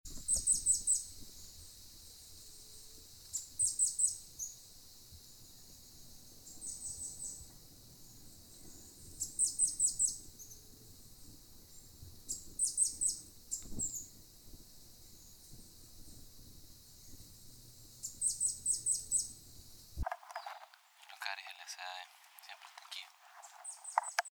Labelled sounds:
Blue-throated Sapphire (Chlorestes eliciae)
- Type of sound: song
- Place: Taquillo, La Libertad, El Salvador
- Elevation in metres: 50
- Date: 2015-12-05 11:30